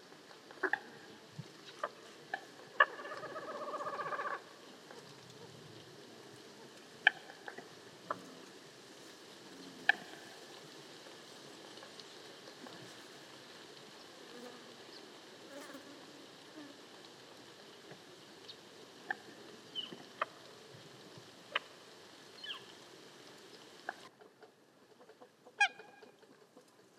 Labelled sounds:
American Coot (Fulica americana)